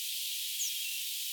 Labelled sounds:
Savannah Sparrow (Passerculus sandwichensis)
- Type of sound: flight call
- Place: Sandy Hook, Monmouth Co., NJ, United States
- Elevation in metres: 0
- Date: 2021-12-30 07:30
- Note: Maritime environment